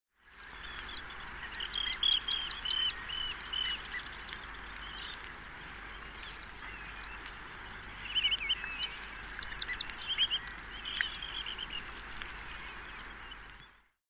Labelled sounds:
Little Stint (Calidris minuta)
- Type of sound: call, song
- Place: Filim, Al Wusta Governorate, Oman
- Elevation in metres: 0
- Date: 2023-01-19 17:30